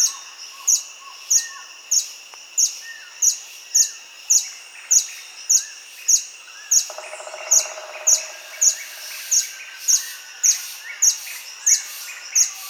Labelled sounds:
White-bearded Hermit (Phaethornis hispidus)
- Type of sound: song